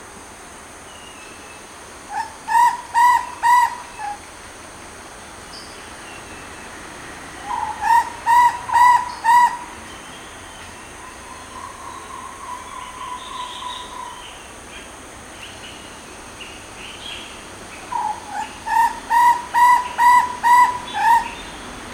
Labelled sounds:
Chestnut-backed Owlet (Glaucidium castanotum)
- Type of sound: song
- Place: Kitulgala, Kegalle, Sabaragamuwa Province, Sri Lanka
- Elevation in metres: 80
- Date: 2016-11-30 17:30